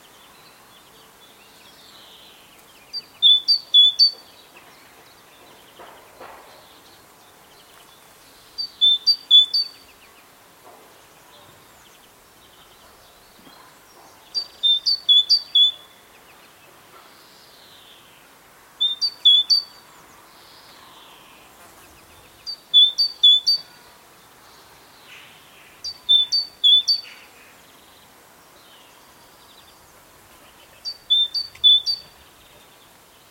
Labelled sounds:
Great Tit (Parus major)
- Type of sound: subsong